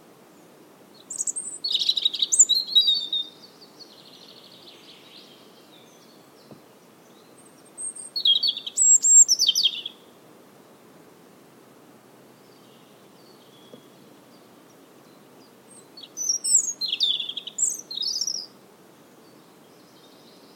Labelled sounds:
European Robin (Erithacus rubecula)
- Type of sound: song